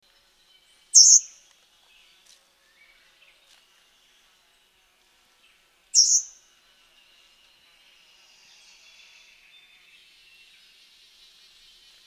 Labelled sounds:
Golden-browed Warbler (Basileuterus belli)
- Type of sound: call, song
- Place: Cerro La Bufa, San Sebastián del Oeste, Jalisco, Mexico
- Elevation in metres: 2500
- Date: 2015-05-26 07:20
- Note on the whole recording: calls and then song from an agitated bird responding to pishing in low, dense growth along a drainage through humid pine-oak woodland